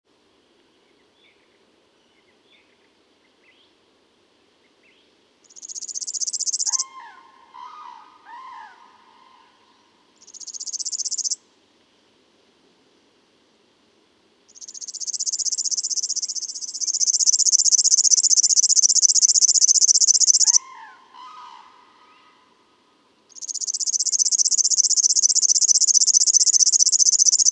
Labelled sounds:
River Warbler (Locustella fluviatilis)
- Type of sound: song
- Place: Ingelsby, Tibro Västra Götaland, Sweden
- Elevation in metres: 120
- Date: 2013-05-30 22:51